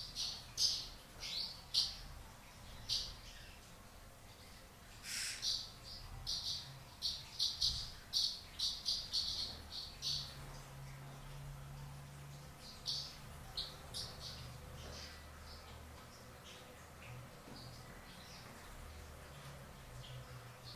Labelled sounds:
Eurasian Crag Martin (Ptyonoprogne rupestris)